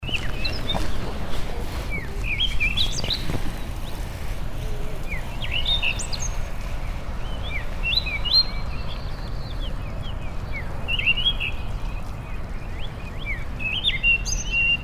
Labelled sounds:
Cape Robin-Chat (Cossypha caffra)
- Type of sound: call
- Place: Paternoster, South Africa
- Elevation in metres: 100
- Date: 2011-04-29 07:00
- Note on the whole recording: Noise of ocean in background